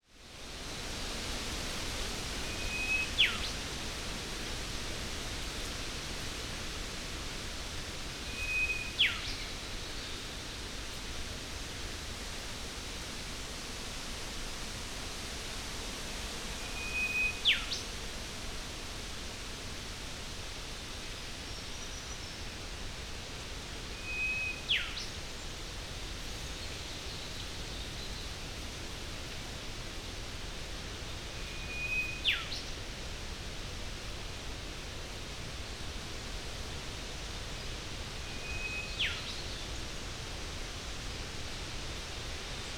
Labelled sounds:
Grey Shrikethrush (Colluricincla harmonica)
- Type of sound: call, song
- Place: Briggs Regional Reserve, Tasmania, Australia
- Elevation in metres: 90
- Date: 2023-09-27 11:36
- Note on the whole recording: Windy conditions in native eucalypt forest (regional forest reserve). Second of several recording excerpts following the behaviour of a small group of Grey Shrikethrushes (possibly juvenile). In this recording, the second of several excerpts, the 'plaintive note' heard in the first recording, at a higher frequency, becomes the first part of the call